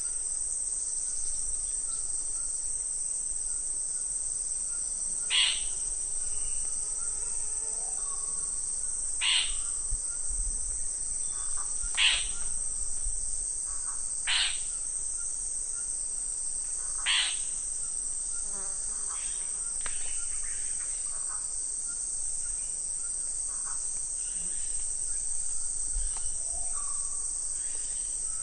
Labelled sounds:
White-lined Antbird (Myrmoborus lophotes)
- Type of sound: call